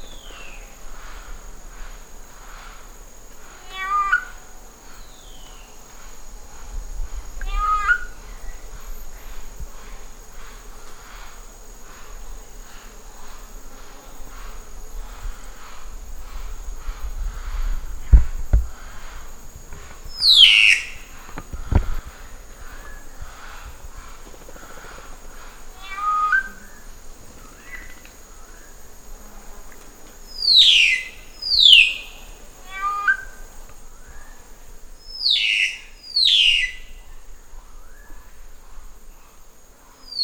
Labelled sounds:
Long-tailed Myna (Mino kreffti)
- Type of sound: call